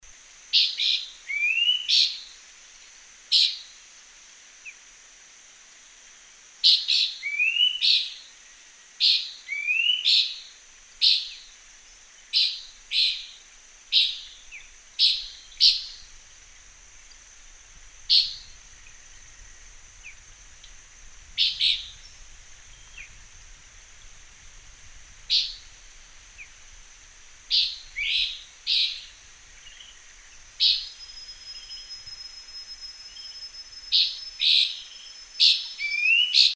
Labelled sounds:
Horsfield's Babbler (Malacocincla sepiaria)
- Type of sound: alarm call, call
- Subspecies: harterti
- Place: Danum Valley Field Centre, Danum Valley, Sabah, Borneo, Malaysia
- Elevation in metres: 160
- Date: 2008-06-23